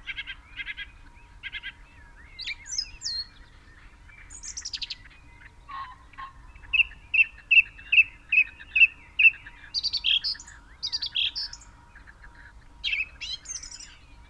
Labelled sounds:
Song Thrush (Turdus philomelos)
- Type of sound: song